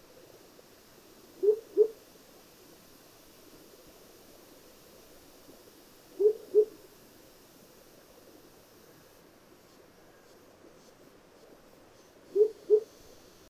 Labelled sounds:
Lesson's Motmot (Momotus lessonii)
- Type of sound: song